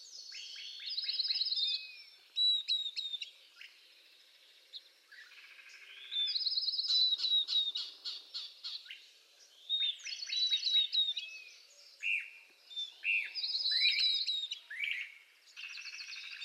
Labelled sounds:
Northern Beardless Tyrannulet (Camptostoma imberbe)
- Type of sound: dawn song